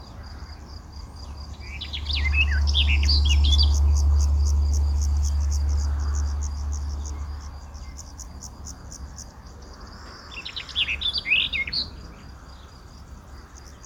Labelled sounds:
Barred Warbler (Curruca nisoria)
- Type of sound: alarm call, song
- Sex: male
- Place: Stružani, Općina Oprisavci, Brodsko-posavska županija, Croatia
- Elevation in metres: 80
- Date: 2022-06-04 18:00